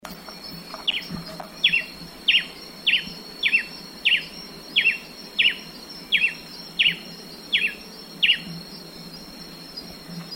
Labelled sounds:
Ruby-crowned Tanager (Tachyphonus coronatus)
- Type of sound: dawn song
- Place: Pq. Ecologico do Guarapiranga, São Paulo, SP, Brazil
- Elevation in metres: 750
- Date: 2010-12-01 06:30